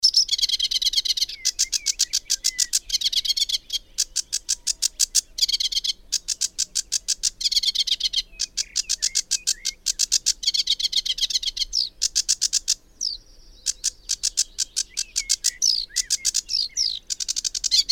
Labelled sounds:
Sedge Warbler (Acrocephalus schoenobaenus)
- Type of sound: song
- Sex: male
- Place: Dervaig, Argyll and Bute, Scotland, United Kingdom
- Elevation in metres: 0
- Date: 2011-05-02 06:35
- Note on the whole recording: Sedge warbler soundscape ... not filtered ... parabolic